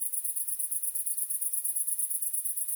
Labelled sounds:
Common Pipistrelle (Pipistrellus pipistrellus)
- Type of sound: isolation call
- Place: Gemeinde Schlins (near Schlins), Feldkirch, Vorarlberg, Austria
- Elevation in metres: 500
- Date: 2021-07-10 21:00
- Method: roosting
- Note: Wochenstubenquartier Zwergfledermaus: während Ausflugskontrolle mit dem Detektor ist vor und während dem Ausflug dieser laute tieffrequente Ruf andauernd zu hören, vormittags ist ein Jungtier außerhalb des Quartiers in der Nähe der Einflugsöffnung aufgefallen